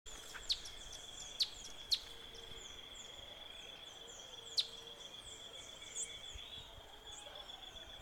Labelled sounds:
Ruby-crowned Tanager (Tachyphonus coronatus)
- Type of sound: song
- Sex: male
- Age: adult
- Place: Foz do Iguaçu, Foz do Iguaçu, Paraná, Brazil
- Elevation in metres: 180
- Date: 2020-09-20 06:37